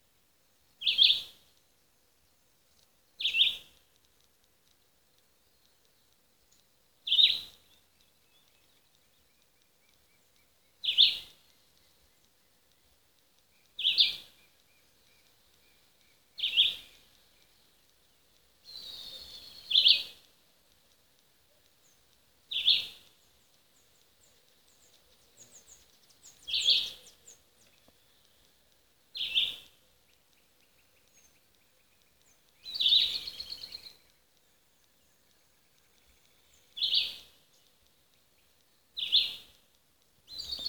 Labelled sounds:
Chivi Vireo (Vireo chivi)
- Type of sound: song
- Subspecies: chivi
- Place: Poções, Bahia, Brazil
- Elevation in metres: 1000
- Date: 2016-10-23 04:20